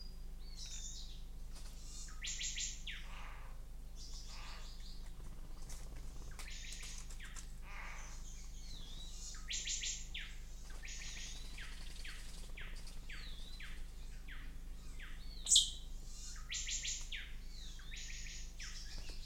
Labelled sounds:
Lesser Melampitta (Melampitta lugubris)
- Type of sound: call